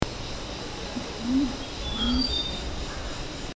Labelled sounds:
Mountain Imperial Pigeon (Ducula badia)
- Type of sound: song
- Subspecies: badia
- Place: Telecom loop. Fraser's Hill (Bukit Fraser), Pahang, Malaysia
- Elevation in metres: 1300
- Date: 2022-06-02 06:30